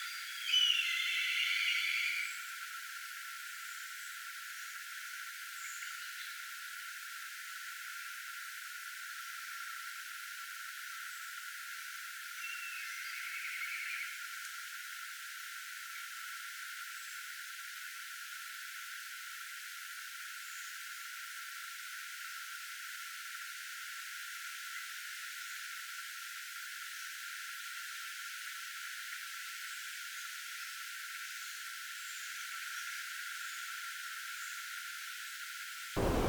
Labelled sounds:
Black Kite (Milvus migrans)
- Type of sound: call